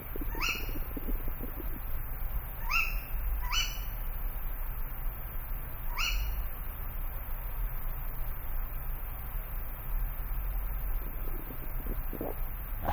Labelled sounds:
Tawny Owl (Strix aluco)